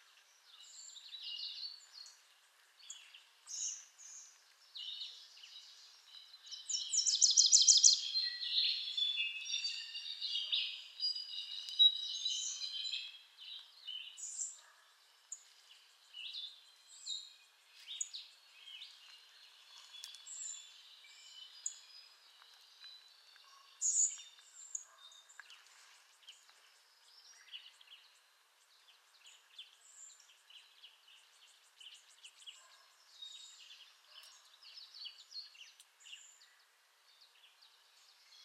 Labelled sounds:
Brown-backed Solitaire (Myadestes occidentalis)
- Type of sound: song